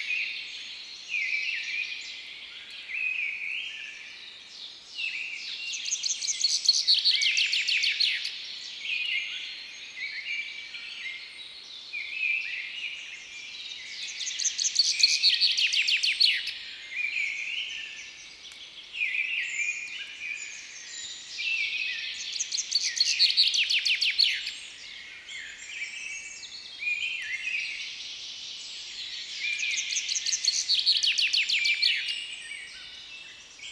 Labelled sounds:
Common Chaffinch (Fringilla coelebs)
- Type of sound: song